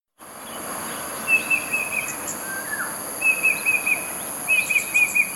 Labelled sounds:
Banded Bay Cuckoo (Cacomantis sonneratii)
- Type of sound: song
- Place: Kranji Marshes, Singapore
- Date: 2018-05-01 08:32